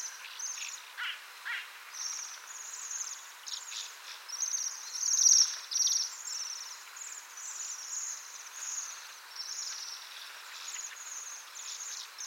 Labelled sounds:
Bohemian Waxwing (Bombycilla garrulus)